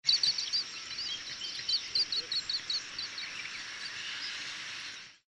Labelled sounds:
Grey-headed Silverbill (Spermestes griseicapilla)
- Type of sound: call
- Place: Kilimanjaro Golf and Wildlife Estate, Usa River, Arusha, Tanzania
- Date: 2019-10-28 10:30